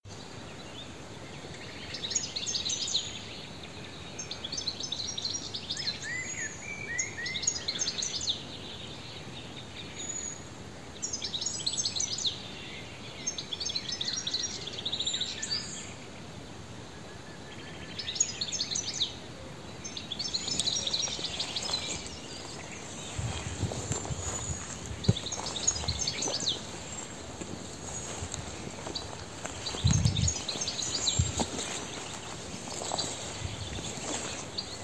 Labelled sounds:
European Goldfinch (Carduelis carduelis)
- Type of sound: song
- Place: Cuenca Alta del Manzanares (near Soto del Real), Madrid, Comunidad de Madrid, Spain
- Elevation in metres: 900
- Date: 2020-05-02 10:18